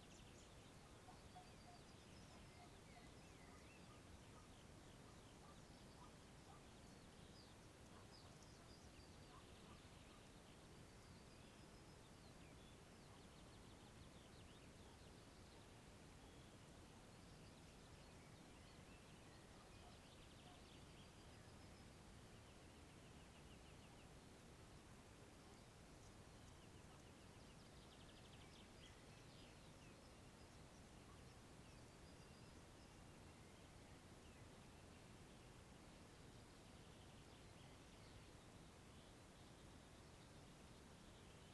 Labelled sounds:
Bluethroat (Luscinia svecica)
- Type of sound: song